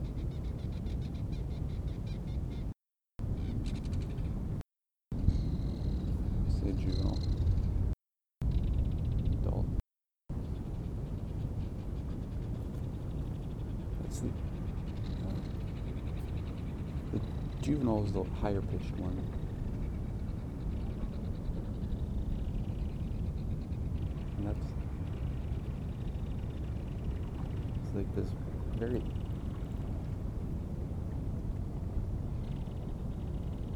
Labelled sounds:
Belted Kingfisher (Megaceryle alcyon)
- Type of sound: begging call, call
- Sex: female
- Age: juvenile
- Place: Eureka, Humboldt County, California, United States
- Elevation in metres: 0
- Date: 2015-07-28 09:33